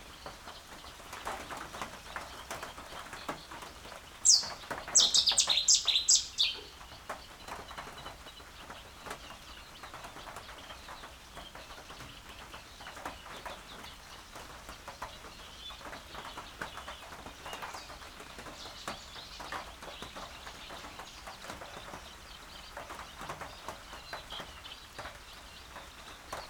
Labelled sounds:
Cetti's Warbler (Cettia cetti)
- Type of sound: song